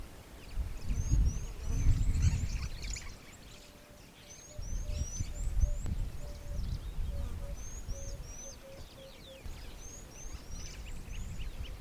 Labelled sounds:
Red-cheeked Cordon-bleu (Uraeginthus bengalus)
- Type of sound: song
- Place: Buffalo Springs and Samburu Reserves, Isiolo, Kenya
- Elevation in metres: 850
- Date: 2015-04-04 12:00